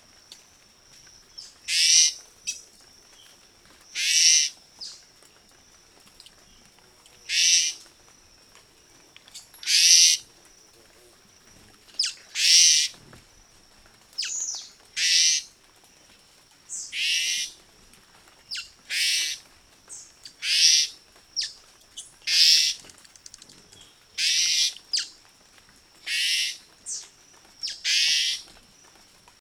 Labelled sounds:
Varied Solitaire (Myadestes coloratus)
- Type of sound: call